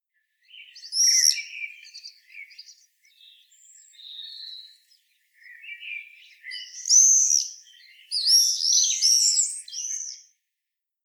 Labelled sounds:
Common Swift (Apus apus)
- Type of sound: flight call
- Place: Essen-Werden, Nordrhein-Westfalen, Germany
- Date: 2016-06-05 13:15